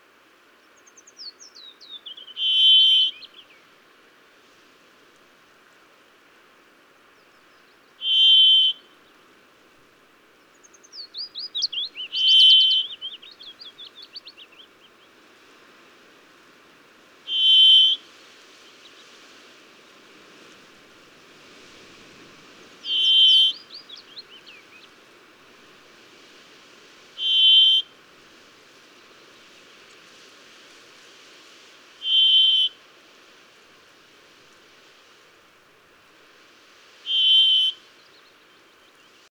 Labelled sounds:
Brambling (Fringilla montifringilla)
- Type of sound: song